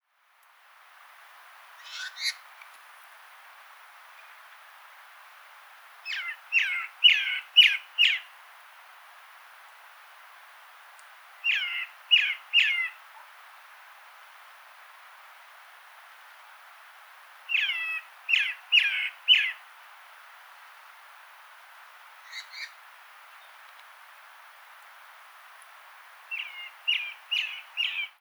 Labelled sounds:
Tibetan Babax (Pterorhinus koslowi)
- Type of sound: call
- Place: Yushu, Qinghai, China
- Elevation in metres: 4800
- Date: 2018-08-25 15:30